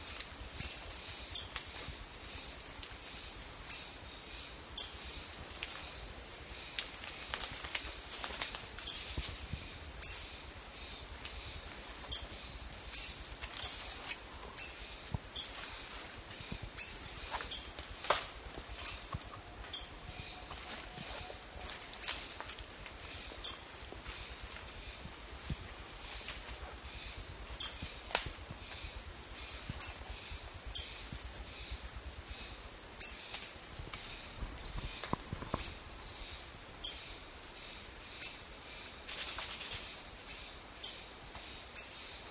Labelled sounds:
Napo Sabrewing (Campylopterus villaviscensio)
- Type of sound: call